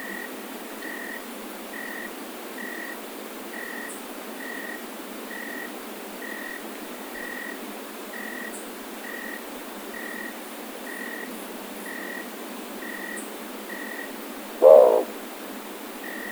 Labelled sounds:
Rusty-barred Owl (Strix hylophila)
- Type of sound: call